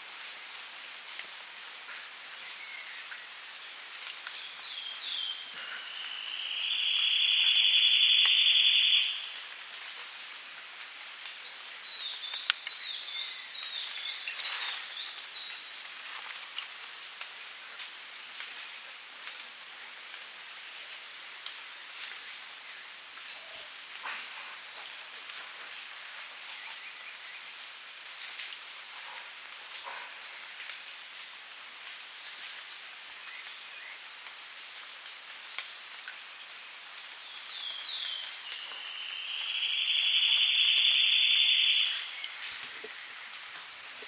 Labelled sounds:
Riverbank Warbler (Myiothlypis rivularis)
- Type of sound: song